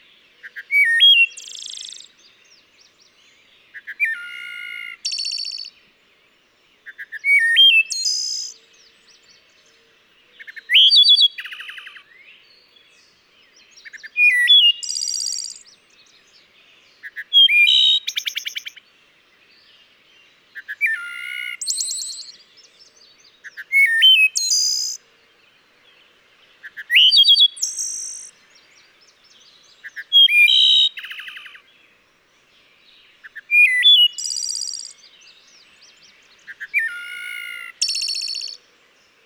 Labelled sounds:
Wood Thrush (Hylocichla mustelina)
- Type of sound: dawn song